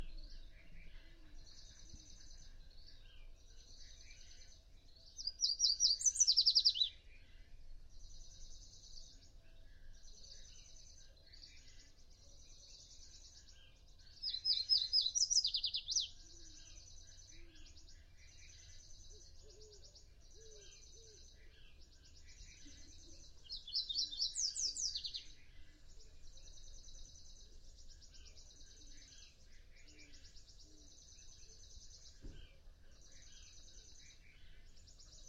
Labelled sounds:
American Yellow Warbler (Setophaga aestiva)
- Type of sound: song
- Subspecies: dugesi
- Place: Isla de las aves, Atlacomulco, Estado de México, Mexico
- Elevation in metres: 2700
- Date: 2017-06-23 06:30